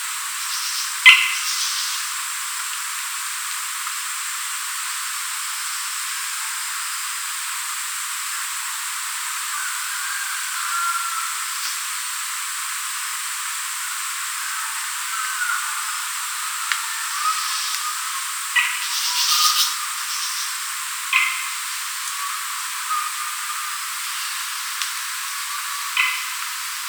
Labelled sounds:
African Goshawk (Accipiter tachiro)
- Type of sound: call
- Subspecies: pembaensis
- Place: Pemba North, Ngezi Forest edge, Tanzania
- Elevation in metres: 35
- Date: 2021-01-16 06:29